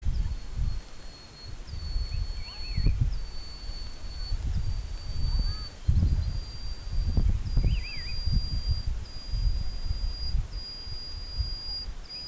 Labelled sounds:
Yellow-bellied Bush Warbler (Horornis acanthizoides)
- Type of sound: call, song
- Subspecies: concolor
- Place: Hehuan E. Peak Trail, Taroko National Park, Taiwan
- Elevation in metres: 3150
- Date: 2011-06-06 07:58